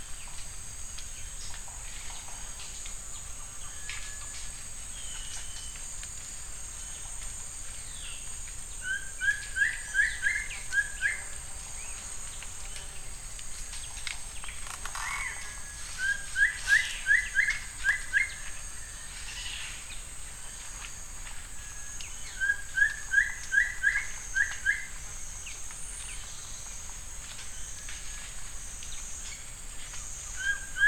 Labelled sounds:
Wing-barred Piprites (Piprites chloris)
- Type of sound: song